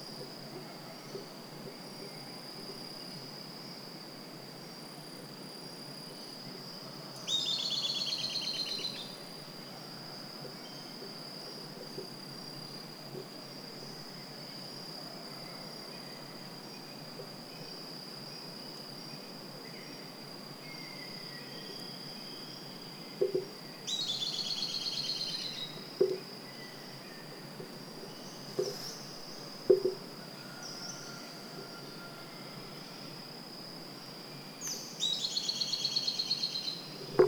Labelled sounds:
Southern Beardless Tyrannulet (Camptostoma obsoletum)
- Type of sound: song